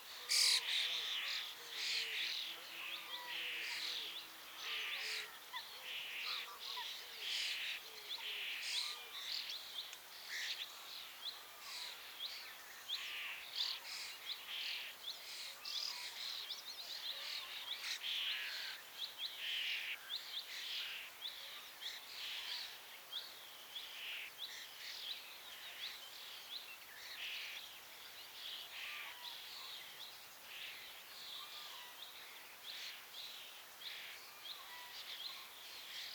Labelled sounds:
Common Starling (Sturnus vulgaris)
- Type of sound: begging call